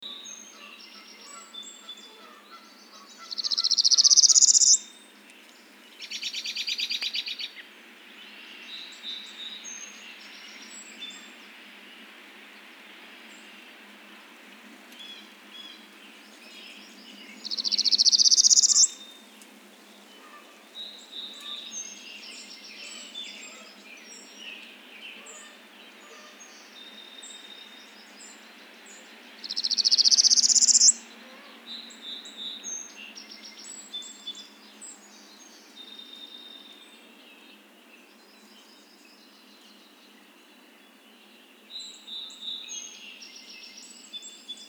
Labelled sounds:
Northern Parula (Setophaga americana)
- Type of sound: song
- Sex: male
- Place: Fabyan Forest Preserve, Kane County, Illinois, United States
- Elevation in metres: 200
- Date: 2019-04-27 07:04